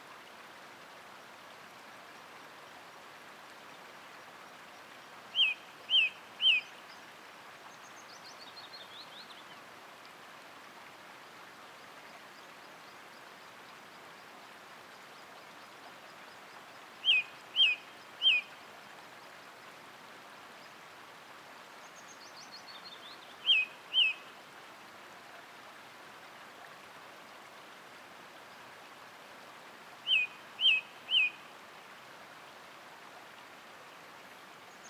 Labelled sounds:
Ring Ouzel (Turdus torquatus)
- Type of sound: song